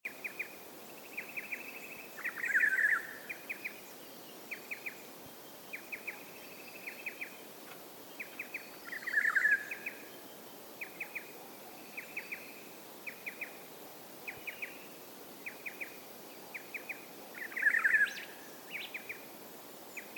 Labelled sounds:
Olive-backed Oriole (Oriolus sagittatus)
- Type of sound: song
- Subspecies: sagittatus
- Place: Kobble Creek, Moreton Bay Regional, Queensland, Australia
- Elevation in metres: 100
- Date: 2018-05-13 15:30
- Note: Filtered background- hum <300 khz